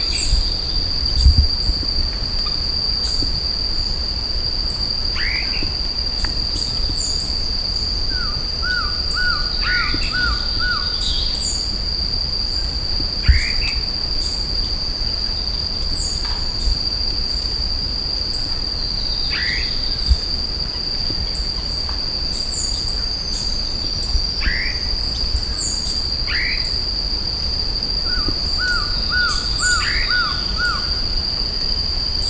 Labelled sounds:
Black-throated Trogon (Trogon rufus)
- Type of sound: song